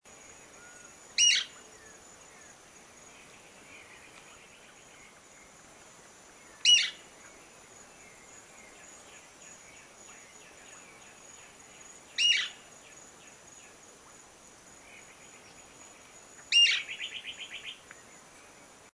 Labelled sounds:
Scaled Woodcreeper (Lepidocolaptes squamatus)
- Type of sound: call
- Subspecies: wagleri
- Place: Caetité, state of Bahia, 5 Km south from Brejinho das Ametistas, Brazil
- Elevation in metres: 970
- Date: 2009-10-13 17:36